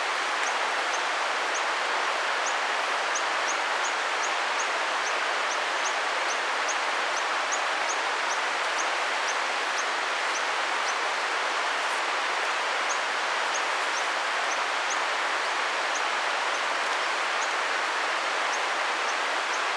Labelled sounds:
Rufous-tailed Tyrant (Knipolegus poecilurus)
- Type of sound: call